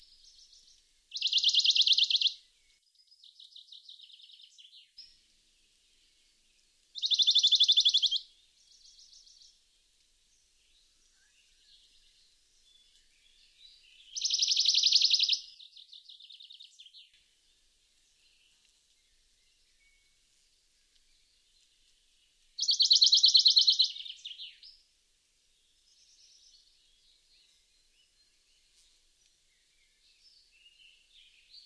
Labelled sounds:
Western Bonelli's Warbler (Phylloscopus bonelli)
- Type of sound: song
- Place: foret de campousy Trévillach, Pyrénées-Orientales, Occitanie, France
- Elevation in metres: 650
- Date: 2017-05-27 11:00